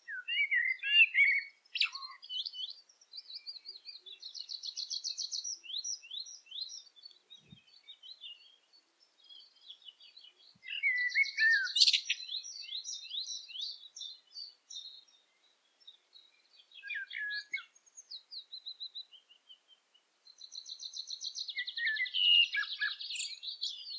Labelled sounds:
Common Blackbird (Turdus merula)
- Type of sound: song